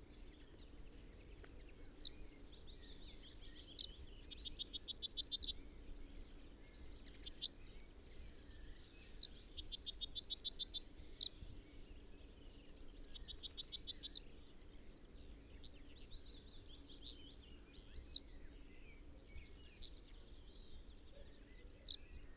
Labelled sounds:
Western Yellow Wagtail (Motacilla flava)